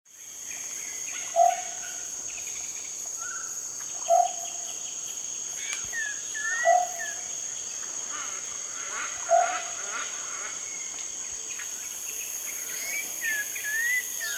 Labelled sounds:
Lühder's Bushshrike (Laniarius luehderi)
- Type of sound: call
- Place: Kakamega National Park, Kakamega, Kenya
- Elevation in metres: 1600
- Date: 2017-12-04 17:00